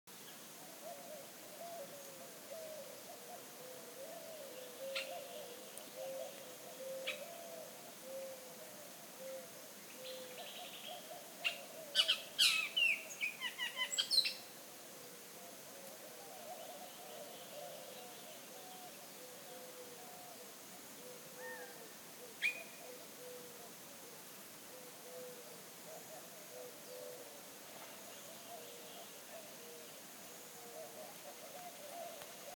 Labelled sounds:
Bullock's Oriole (Icterus bullockii)
- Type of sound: call, song
- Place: Cibola National Wildlife Refuge, Cibola, Arizona, United States
- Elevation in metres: 70
- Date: 2013-06-09 06:00